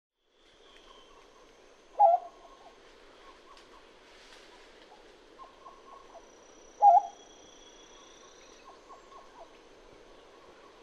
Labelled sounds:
Rufous-headed Ground Roller (Atelornis crossleyi)
- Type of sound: song
- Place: Ranomafana National Park, Fianarantsoa, Madagascar
- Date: 2012-10-21 12:00